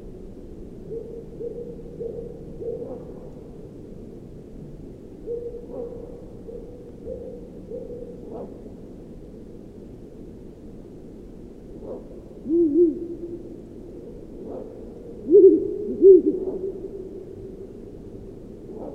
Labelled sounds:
Ural Owl (Strix uralensis)